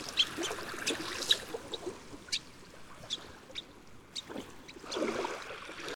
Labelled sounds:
Sanderling (Calidris alba)
- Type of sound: flight call
- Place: Prerow, Mecklenburg-Vorpommern, Germany
- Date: 2014-09-26